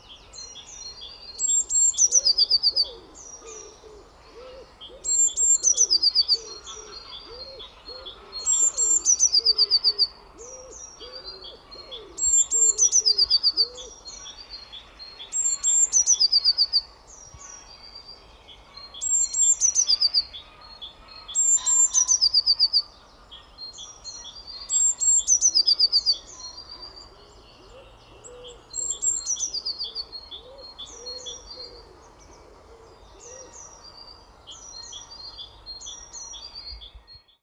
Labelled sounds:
Eurasian Blue Tit (Cyanistes caeruleus)
- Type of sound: song